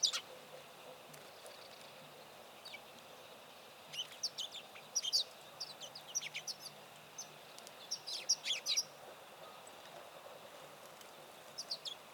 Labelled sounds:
Spanish Sparrow (Passer hispaniolensis)
- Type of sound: call